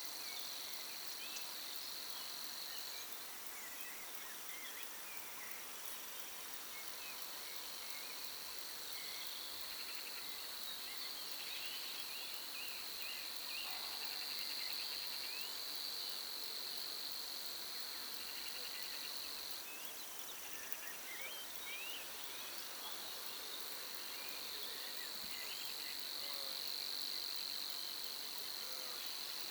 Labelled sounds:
Savi's Warbler (Locustella luscinioides)